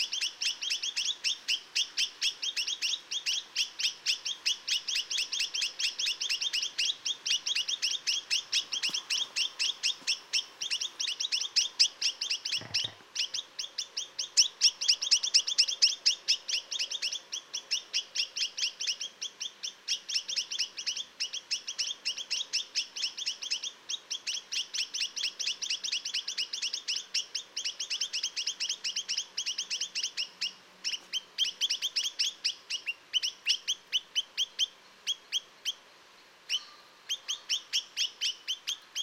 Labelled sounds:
Chinese Nuthatch (Sitta villosa)
- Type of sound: call